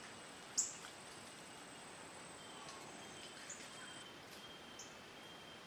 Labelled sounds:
Slate-colored Grosbeak (Saltator grossus)
- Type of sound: call
- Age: adult
- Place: Trilha da castanheira - FLONA de Carajás, Brazil
- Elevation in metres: 700
- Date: 2023-09-08 13:42
- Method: in the hand